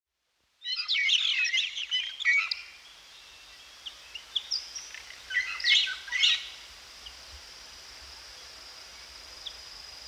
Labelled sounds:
Golden-tufted Mountain Grackle (Macroagelaius imthurni)
- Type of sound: song
- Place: La Escalera, Sierra de Lema, Bolívar, Venezuela
- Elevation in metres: 2000
- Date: 2006-12-02